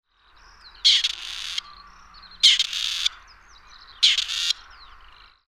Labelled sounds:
Grey Partridge (Perdix perdix)
- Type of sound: call
- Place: Gmina Łęczyca (near Łęczyca), łęczycki, województwo łódzkie, Poland
- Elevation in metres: 100
- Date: 2018-05-20 21:00